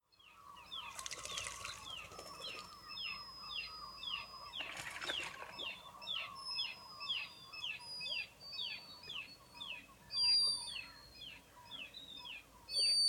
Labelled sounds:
Black Guillemot (Cepphus grylle)
- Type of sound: call, song
- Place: Lövöbådan, Västerbottens län, Sweden
- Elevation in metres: 0
- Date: 2019-05-20 04:00